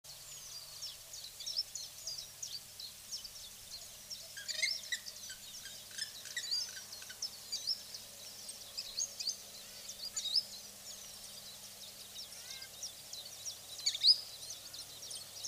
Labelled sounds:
Green Sandpiper (Tringa ochropus)
- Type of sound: flight call
- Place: brazo del este, sevilla, andalucía, Spain
- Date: 2016-01-22